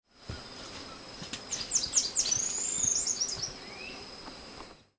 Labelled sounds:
Tropical Parula (Setophaga pitiayumi)
- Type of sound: song
- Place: Reserva de Vida Silvestre El Armado, Olancho, Honduras
- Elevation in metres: 1900
- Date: 2013-05-09 07:30
- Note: Canto desconocido